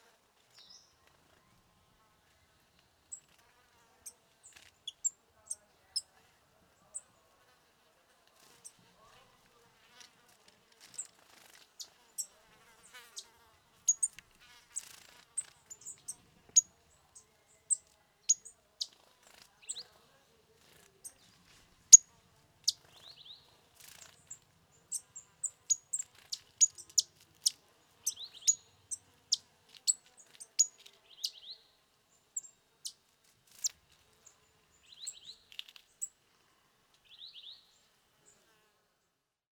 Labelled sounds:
Coal Tit (Periparus ater)